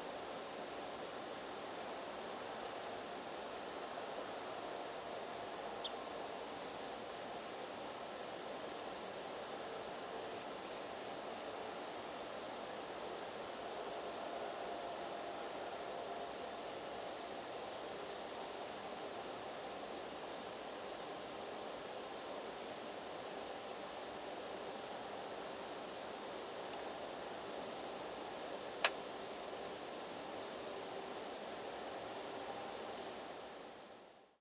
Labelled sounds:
Ortolan Bunting (Emberiza hortulana)
- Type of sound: nocturnal flight call